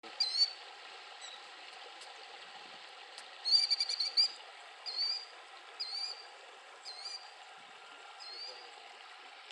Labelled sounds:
Killdeer (Charadrius vociferus)
- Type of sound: flight call
- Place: Paso de Ovejas, Paso de Ovejas, Veracruz, Mexico
- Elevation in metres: 70
- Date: 2020-12-09 11:30
- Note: En vuelo